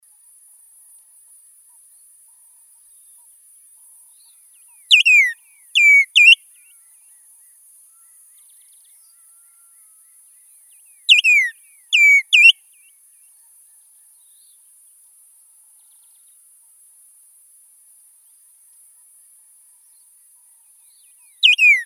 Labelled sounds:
African Emerald Cuckoo (Chrysococcyx cupreus)
- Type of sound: song
- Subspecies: sharpei
- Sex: male
- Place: Greater Plettenberg Bay (near Plettenberg Bay), South Cape DC, Western Cape, South Africa
- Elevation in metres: 80
- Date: 1964-01-12 07:00